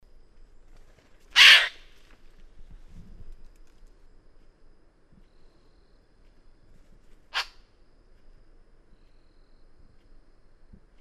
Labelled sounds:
Western Parotia (Parotia sefilata)
- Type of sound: call
- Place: Garden House, Arfak Mountains, Papua, Indonesia
- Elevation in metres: 1750
- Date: 2009-07-14 09:00